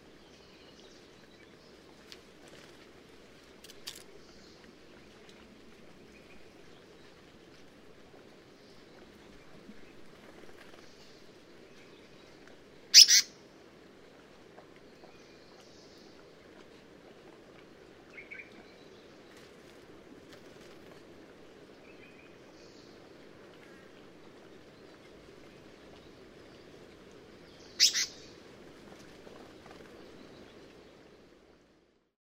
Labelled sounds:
African Paradise Flycatcher (Terpsiphone viridis)
- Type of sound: call